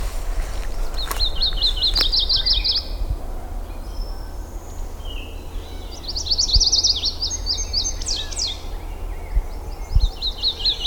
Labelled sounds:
Chestnut-sided Warbler (Setophaga pensylvanica)
- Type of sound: song
- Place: Michigan, Port Huron SGA, United States
- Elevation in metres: 250
- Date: 2008-05-29
- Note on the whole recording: Chestnut-sided is first to sing